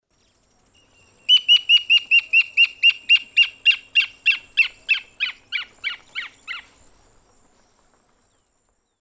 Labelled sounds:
Pacific Hornero (Furnarius cinnamomeus)
- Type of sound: song
- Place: Manabí: La Segua marsh (Chone lakes), Ecuador
- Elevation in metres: 20